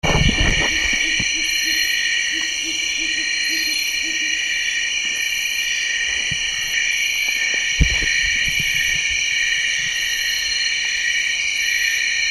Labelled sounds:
Vermiculated Fishing Owl (Scotopelia bouvieri)
- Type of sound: song
- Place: Rengo Camp, Korup National Park, Cameroon
- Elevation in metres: 100
- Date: 2012-03-30
- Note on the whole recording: snoring from the next tent, a distant bird near the river